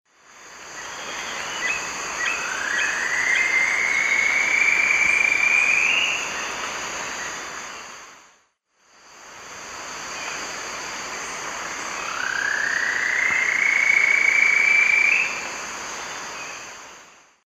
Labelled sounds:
Cinnamon-rumped Foliage-gleaner (Philydor pyrrhodes)
- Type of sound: song
- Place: Orellana: 'Tiputini Biodiversity Station', Ecuador
- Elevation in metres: 235